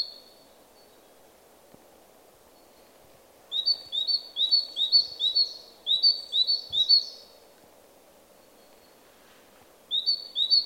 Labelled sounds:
Great Tit (Parus major)